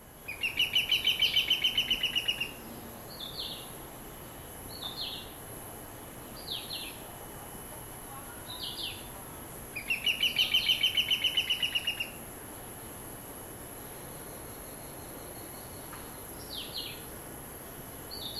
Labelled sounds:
Dusky Antbird (Cercomacroides tyrannina)
- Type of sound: song